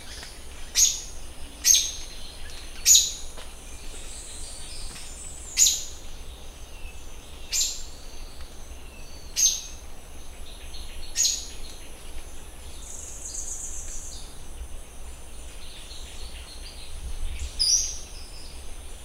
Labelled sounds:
Bernier's Vanga (Oriolia bernieri)
- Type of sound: call